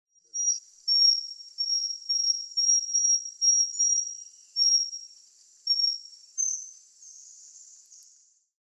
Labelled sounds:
White-crowned Forktail (Enicurus leschenaulti)
- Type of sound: call
- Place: Danum Valley Field Centre, Danum Valley, Sabah, Borneo, Malaysia
- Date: 2017-02-17 13:00